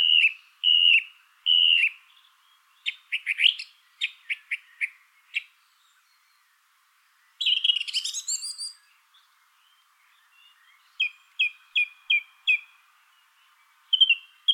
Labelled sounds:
Song Thrush (Turdus philomelos)
- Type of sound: song